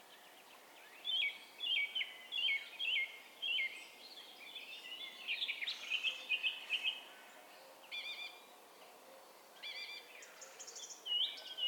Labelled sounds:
Song Thrush (Turdus philomelos)
- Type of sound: song
- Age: adult
- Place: Arrondissement de Saint-Claude (near Longchaumois), Jura, Bourgogne-Franche-Comté, France
- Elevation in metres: 900
- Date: 2022-06-01 06:00